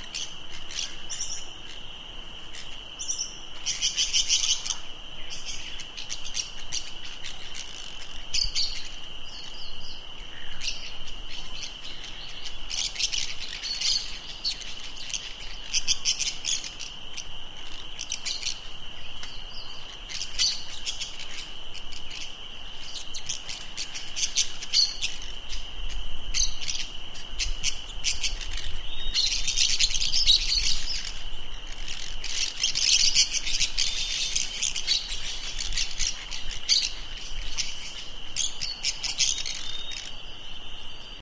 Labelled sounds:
Golden-winged Parakeet (Brotogeris chrysoptera)
- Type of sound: call